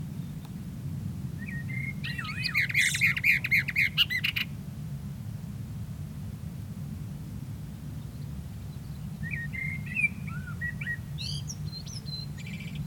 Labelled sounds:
Western Orphean Warbler (Curruca hortensis)
- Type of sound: song
- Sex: male
- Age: adult
- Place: Arrondissement de Castellane (near Vergons), Alpes-de-Haute-Provence, Provence-Alpes-Côte d'Azur, France
- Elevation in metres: 1700
- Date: 2022-05-13 07:57